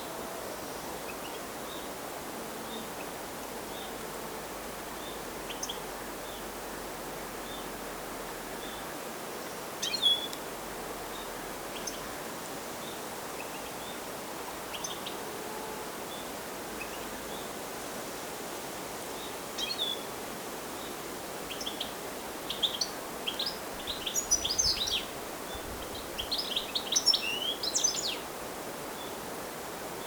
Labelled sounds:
European Goldfinch (Carduelis carduelis)
- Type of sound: call